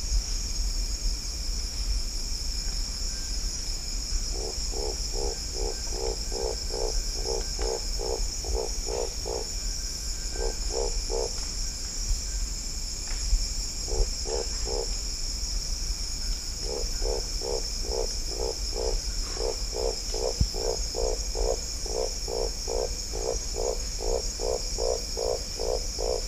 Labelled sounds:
Australian Boobook (Ninox boobook)
- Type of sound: song